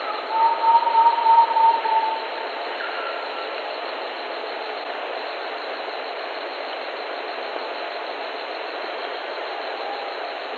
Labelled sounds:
Thrush-like Antpitta (Myrmothera campanisona)
- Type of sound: song